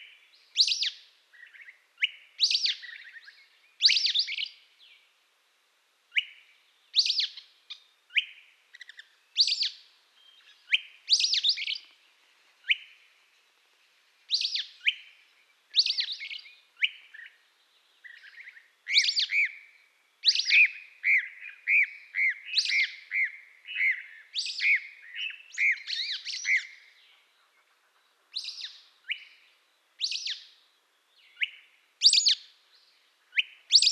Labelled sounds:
Sulphur-bellied Flycatcher (Myiodynastes luteiventris)